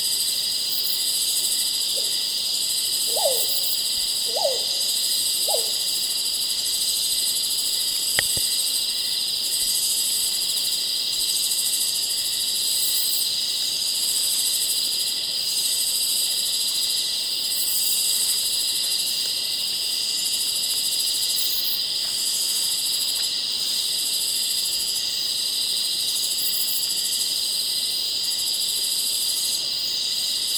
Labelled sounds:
Mottled Owl (Strix virgata)
- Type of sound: song